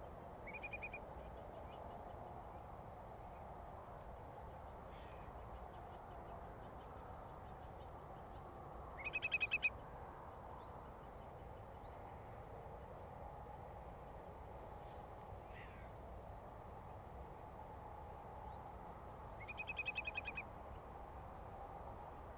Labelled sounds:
Eurasian Whimbrel (Numenius phaeopus)
- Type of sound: flight call